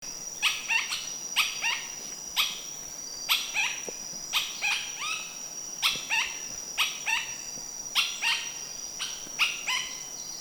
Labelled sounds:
Pernambuco Foliage-gleaner (Automolus lammi)
- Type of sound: call
- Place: Itanagra, Bahia, Brazil
- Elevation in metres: 50
- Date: 2014-03-26 06:00
- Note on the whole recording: FCF0768 - Fonoteca Casa da Floresta